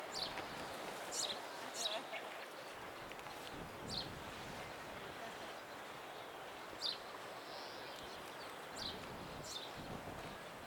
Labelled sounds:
House Sparrow (Passer domesticus)
- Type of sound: call
- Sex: male
- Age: adult
- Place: Arrondissement de Quimper (near Fouesnant), Finistère, Bretagne, France
- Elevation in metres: 10
- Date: 2023-05-23 13:21